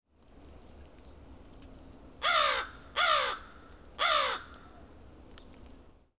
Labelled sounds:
American Crow (Corvus brachyrhynchos)
- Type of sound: call
- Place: Big Fish Island, Nova Scotia, Canada
- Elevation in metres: 0
- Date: 2021-08-24 10:45
- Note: Bird recorded with an autonomous recording device in a coastal habitat